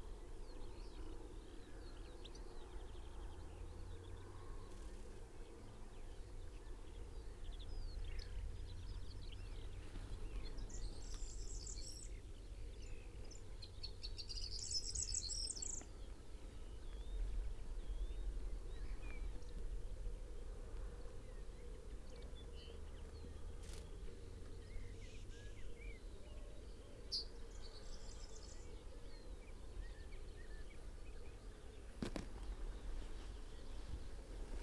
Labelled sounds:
Corn Bunting (Emberiza calandra)